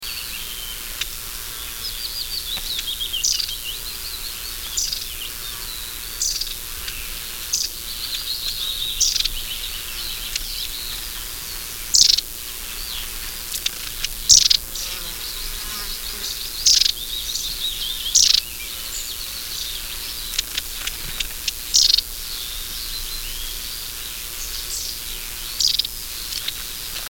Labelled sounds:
Long-tailed Tit (Aegithalos caudatus)
- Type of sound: call
- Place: Båtfors, Uppland, Sweden
- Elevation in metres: 0
- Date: 1991-07-06 06:35